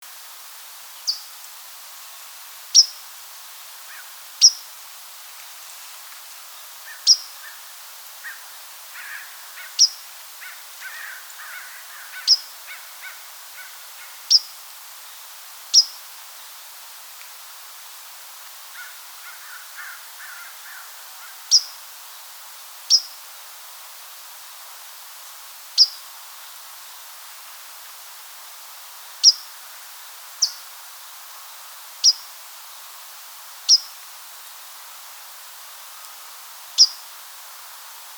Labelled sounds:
White-throated Sparrow (Zonotrichia albicollis)
- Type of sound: call
- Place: Smith Bybee Wetlands, North Portland, Multnomah County, Oregon, United States
- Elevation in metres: 0
- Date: 2019-12-05 13:09